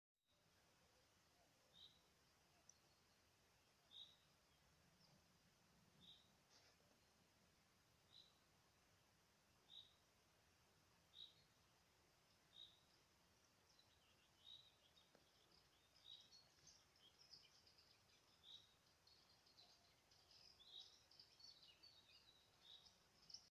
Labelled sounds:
Common Chaffinch (Fringilla coelebs)
- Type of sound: song
- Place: Selva (near Santa Coloma de Farners), Girona, Catalunya, Spain
- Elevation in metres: 130
- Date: 2015-05-16 09:00
- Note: Do you known this especies? Thanks